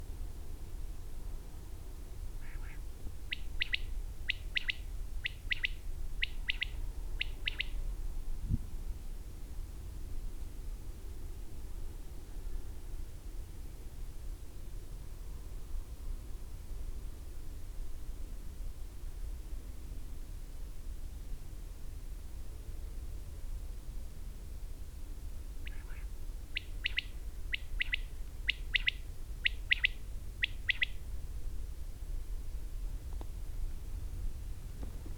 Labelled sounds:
Common Quail (Coturnix coturnix)
- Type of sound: song
- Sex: male
- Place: Ryedale District (near Helperthorpe), North Yorkshire, England, United Kingdom
- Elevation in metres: 80
- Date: 2011-06-03 21:59